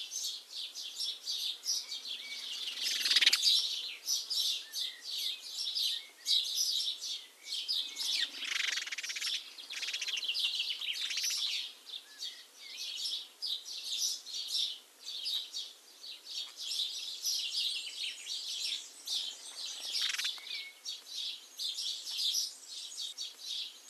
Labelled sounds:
House Sparrow (Passer domesticus)